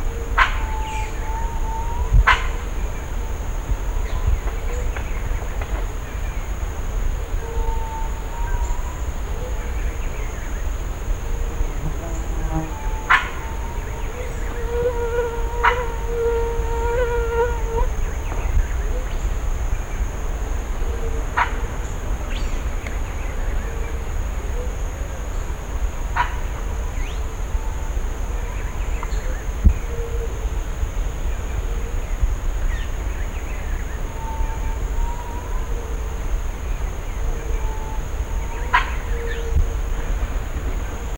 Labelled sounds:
Crested Oropendola (Psarocolius decumanus)
- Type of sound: call